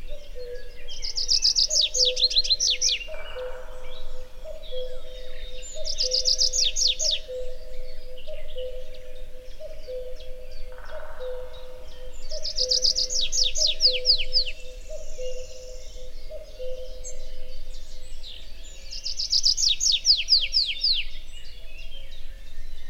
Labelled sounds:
Tree Pipit (Anthus trivialis)
- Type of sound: song